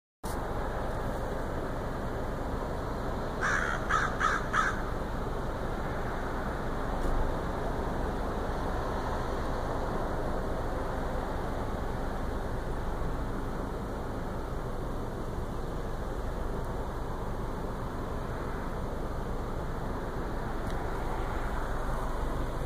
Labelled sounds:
American Crow (Corvus brachyrhynchos)
- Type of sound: call
- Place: Silver City, Grant County, New Mexico, United States
- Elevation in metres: 1800
- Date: 2015-10-25 07:30
- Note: Recording noise reduced. One of a dozen or so crows in the Food Basket parking lot (with a single raven sp) flew up and vocalized on the record